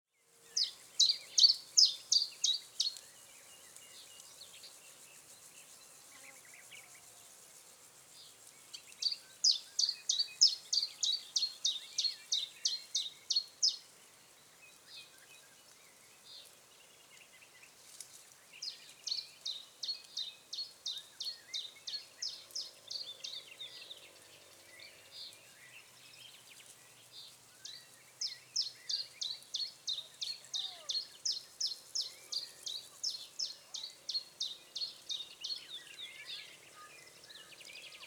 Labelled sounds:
Common Chiffchaff (Phylloscopus collybita)
- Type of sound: song
- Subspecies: menzbieri
- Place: Darkesh, Maneh Va Samalqan, North Khorasan Province, Iran
- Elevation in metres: 1400
- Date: 2022-04-29 14:30